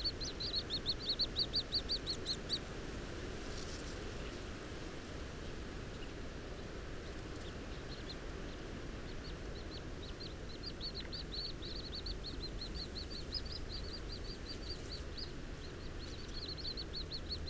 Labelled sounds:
Little Grebe (Tachybaptus ruficollis)